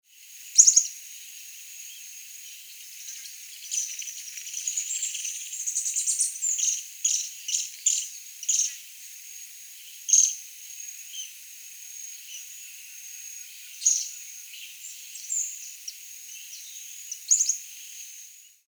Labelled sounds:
Sao Paulo Tyrannulet (Phylloscartes paulista)
- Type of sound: song
- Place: Ocampos, San Rafael, Itapua, Paraguay
- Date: 2001-10-19